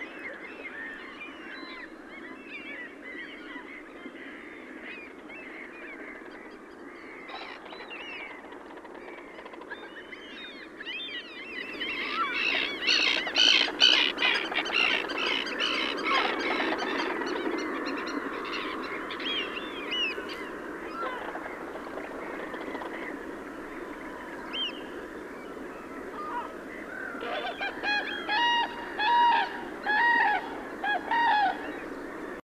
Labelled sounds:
Common Crane (Grus grus)
- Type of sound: alarm call
- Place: Wilga (near Goźlin Mały), Garwolin County, Masovian Voivodeship, Poland
- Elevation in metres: 90
- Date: 2015-05-07 19:00
- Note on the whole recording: Attacked by the gulls